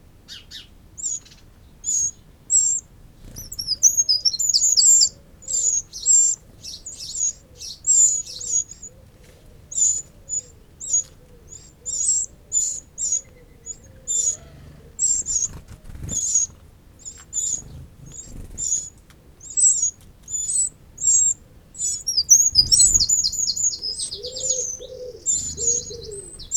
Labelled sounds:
Eurasian Wren (Troglodytes troglodytes)
- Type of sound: call